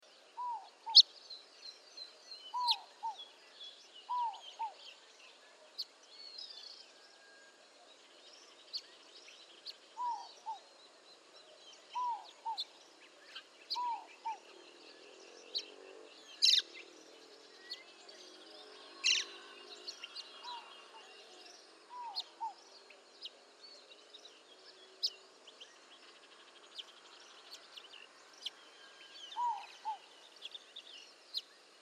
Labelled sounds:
Inca Dove (Columbina inca)
- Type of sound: song
- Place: Tesia, Rio Mayo, Sonora, Mexico
- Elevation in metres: 50
- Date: 2019-07-20 05:38
- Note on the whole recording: two birds with song and excited interaction calls, including some soft pups (e.g., two between 0:07 and 0:10 and a different type after 0:23)